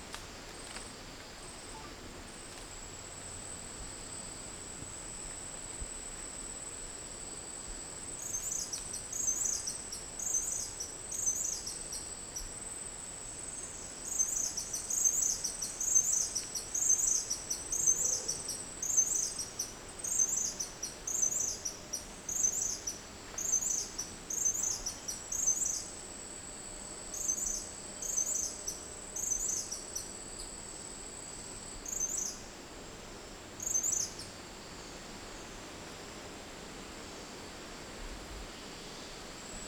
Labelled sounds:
Straight-billed Hermit (Phaethornis bourcieri)
- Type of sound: song